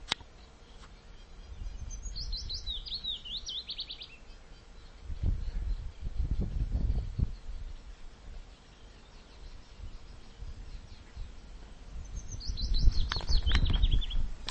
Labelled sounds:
Willow Warbler (Phylloscopus trochilus)
- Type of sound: song
- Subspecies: trochilus
- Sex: male
- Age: adult
- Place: Gmina Zator (near Spytkowice), Oświęcim County, Małopolskie, Poland
- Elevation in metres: 220
- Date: 2021-05-09 12:35